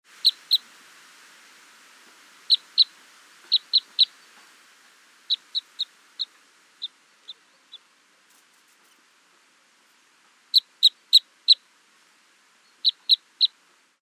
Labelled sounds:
Red Crossbill (Loxia curvirostra)
- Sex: male
- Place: Mizhhirs'kyi district, Zakarpats'ka oblast, Ukraine
- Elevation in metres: 700
- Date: 2015-12-30 16:00
- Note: Breeding bird